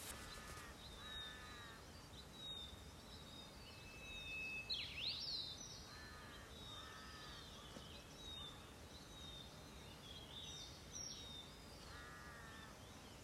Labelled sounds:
Short-billed Minivet (Pericrocotus brevirostris)
- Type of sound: call
- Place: Linjiapu, Baoshan, Yunnan, China
- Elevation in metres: 2200
- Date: 2022-05-18 10:11